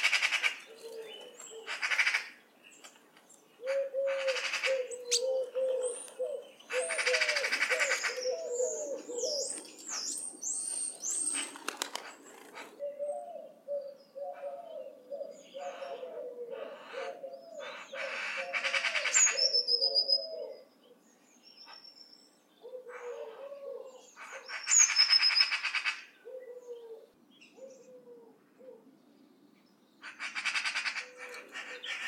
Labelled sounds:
Eurasian Magpie (Pica pica)
- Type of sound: call